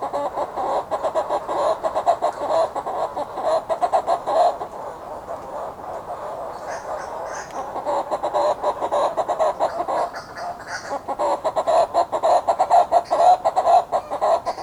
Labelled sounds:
Broad-billed Prion (Pachyptila vittata)